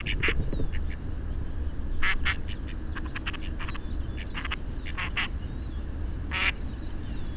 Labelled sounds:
Mexican Duck (Anas diazi)
- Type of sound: flight call
- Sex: female, male
- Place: Presa San Ildefonso, Aculco, Estado de México, Mexico
- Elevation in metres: 2300
- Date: 2017-08-18 09:00
- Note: wildtronics mono amplified DR05 audacity, amplified and Aufilter